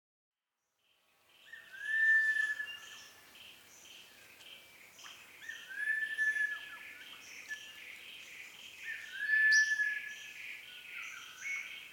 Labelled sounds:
Fan-tailed Cuckoo (Cacomantis flabelliformis)
- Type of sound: call
- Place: Barren Grounds, New South Wales, Australia
- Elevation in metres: 600
- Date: 2012-10-16 08:00